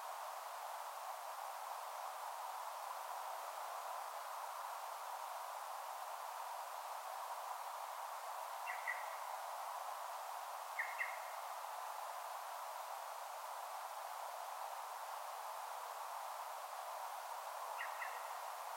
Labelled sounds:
European Green Woodpecker (Picus viridis)